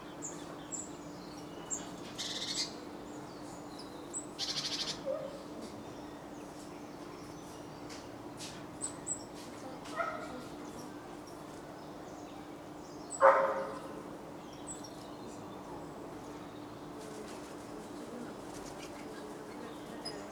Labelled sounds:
Great Tit (Parus major)
- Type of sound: call, flight call
- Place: Place du Théâtre - Marche Saint-Romain (near Sèvres), Hauts-de-Seine, Île-de-France, France
- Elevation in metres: 50
- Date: 2020-11-28 08:00